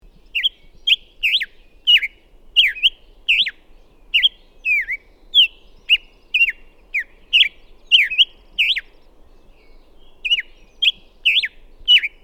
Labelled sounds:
Hepatic Tanager (Piranga hepatica)
- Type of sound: song
- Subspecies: hepatica
- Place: Reef Campground, Carr Canyon, Cochise Co., Arizona, United States
- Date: 2009-06-05 06:20